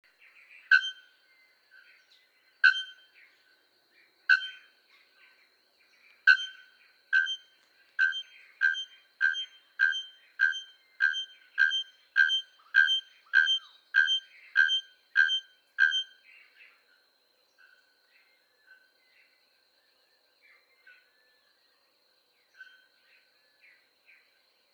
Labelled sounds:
Bare-throated Bellbird (Procnias nudicollis)
- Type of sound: song
- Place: Estrada da Graciosa, Paraná state, Brazil
- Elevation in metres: 850
- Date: 2001-11-18 08:04